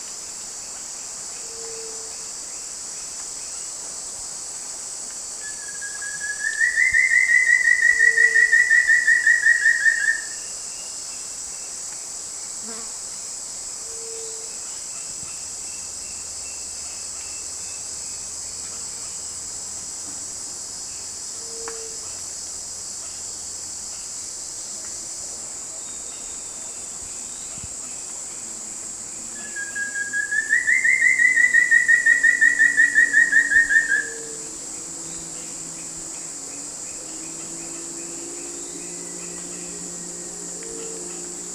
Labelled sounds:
Rufous-fronted Antthrush (Formicarius rufifrons)